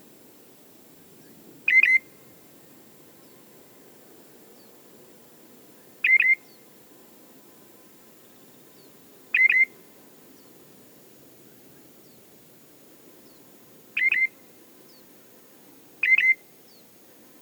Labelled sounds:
Loggerhead Shrike (Lanius ludovicianus)
- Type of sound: song